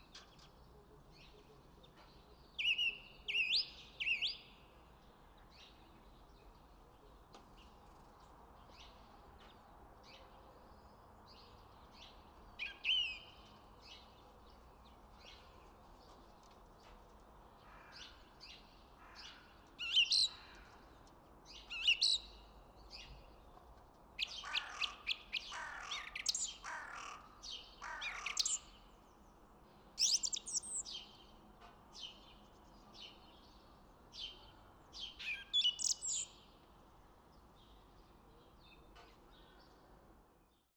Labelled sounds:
Song Thrush (Turdus philomelos)
- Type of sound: song